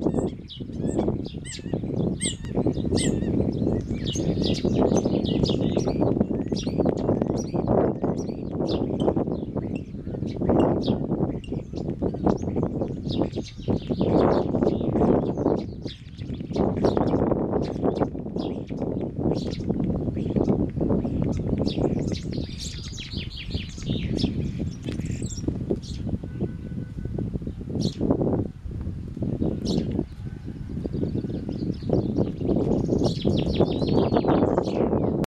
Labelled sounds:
Common Starling (Sturnus vulgaris)
- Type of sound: song